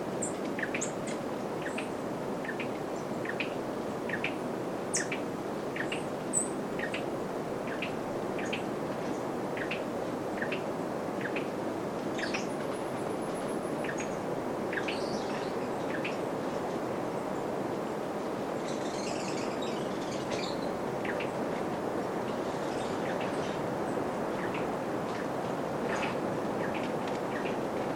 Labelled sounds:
Emerald-bellied Puffleg (Eriocnemis aline)
- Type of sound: song